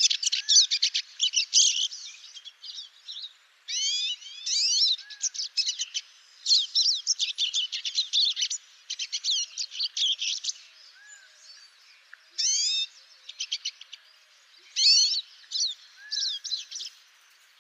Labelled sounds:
Pine Siskin (Spinus pinus)